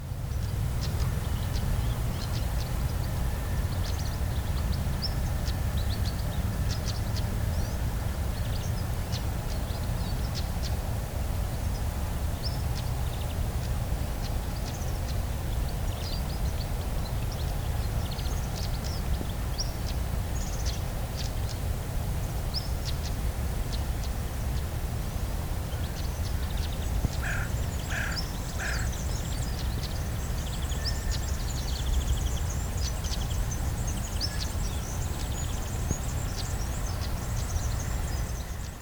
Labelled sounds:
European Stonechat (Saxicola rubicola)
- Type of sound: alarm call
- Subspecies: rubicola
- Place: Les Baraques, Challex, Ain, France
- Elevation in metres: 360
- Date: 2013-08-03 08:00
- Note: Pair alarming on breeding site